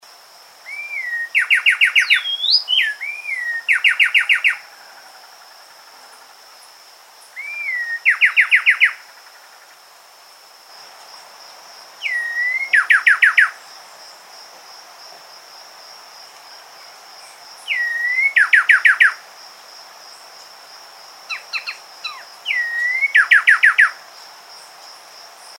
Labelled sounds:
Coraya Wren (Pheugopedius coraya)
- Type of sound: song
- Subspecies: griseipectus
- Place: Ecuador Shaime, Zamora-Chinchipe, Ecuador
- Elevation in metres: 900
- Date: 2002-06-16 12:00